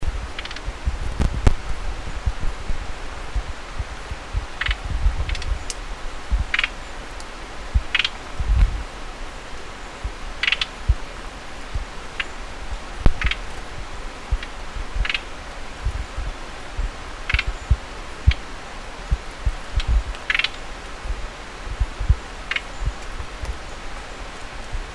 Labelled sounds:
Munchique Wood Wren (Henicorhina negreti)
- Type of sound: call
- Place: Colombia Reserva Natural Mesenia - Paramillo, Colombia
- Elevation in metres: 2300
- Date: 2012-02-17 06:56